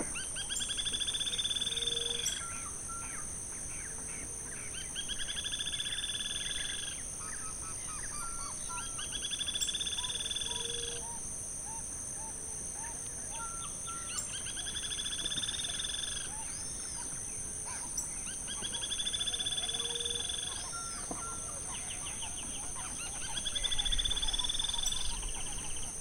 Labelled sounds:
Cinereous-breasted Spinetail (Synallaxis hypospodia)
- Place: Miranda, Mato Grosso do Sul, Brazil
- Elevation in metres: 110
- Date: 2015-06-17 09:53
- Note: No modification. This Cinereous-breasted Spinetail was attracted by playback and responded. Alongside a boardwalk that led through a semiopen, wet savanna